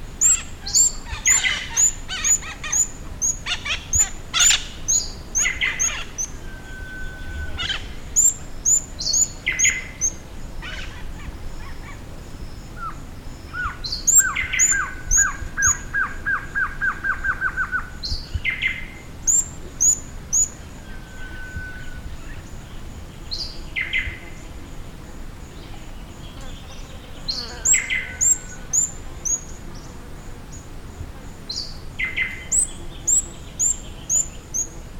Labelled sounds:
Golden-spangled Piculet (Picumnus exilis)
- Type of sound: song